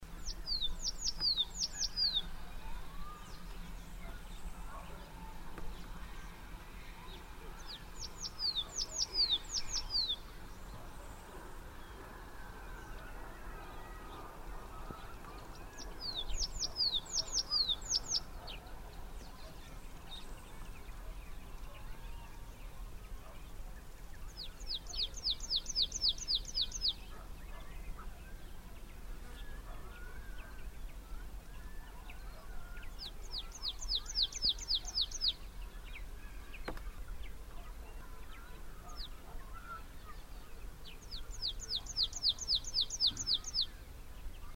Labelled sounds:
Golden-breasted Bunting (Emberiza flaviventris)
- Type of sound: song
- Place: Graaff-Reinet (near Adendorp), Western District, Eastern Cape, South Africa
- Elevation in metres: 700
- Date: 2016-02-02 05:00